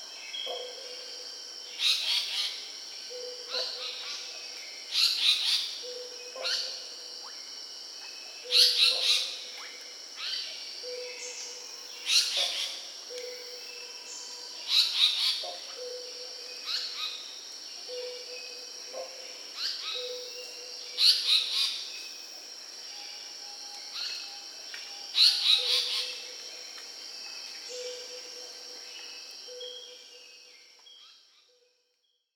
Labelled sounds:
Blyth's Paradise Flycatcher (Terpsiphone affinis)
- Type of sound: call